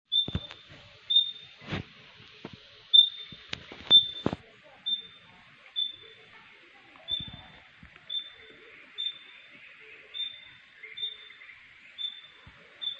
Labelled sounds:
Olive Sunbird (Cyanomitra olivacea)
- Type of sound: call
- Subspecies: neglecta
- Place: Mandegee farm, oloitoktok, Kenya
- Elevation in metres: 1500
- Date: 2021-04-21 9:36